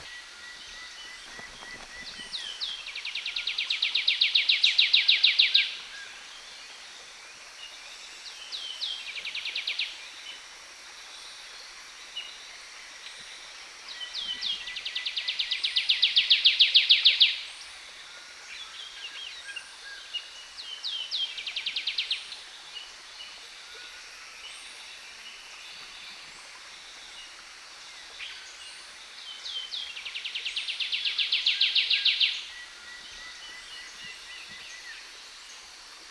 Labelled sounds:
Buff-rumped Warbler (Myiothlypis fulvicauda)
- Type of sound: song
- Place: Bolpebra (near Centro), Nicolas Suarez, Departamento de Pando, Bolivia
- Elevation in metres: 280
- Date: 2022-10-02 07:27